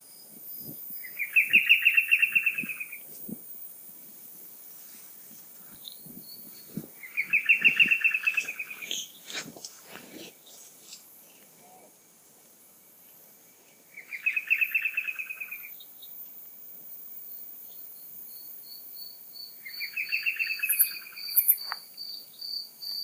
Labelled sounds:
Dusky Antbird (Cercomacroides tyrannina)
- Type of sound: song
- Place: PNN Los Churumbelos, Miraflor-Piamonte, Cauca, Colombia
- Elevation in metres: 580
- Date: 2016-05-08 16:30
- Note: Hormiguero no observado entre arbustos, borde de bosque tropical húmedo en piedemonte amazónico de cordillera andina oriental colombiana. Inicialmente una grabación misteriosa identificada por Diego Calderón